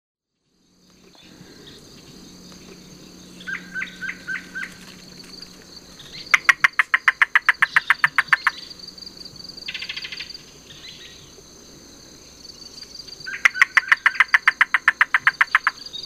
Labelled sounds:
Yellow-billed Cuckoo (Coccyzus americanus)
- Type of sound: call
- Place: Agua Fria River, Arizona, United States
- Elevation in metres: 660
- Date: 2000-07-14
- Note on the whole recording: Recorded with the bird in plain sight at 30 feet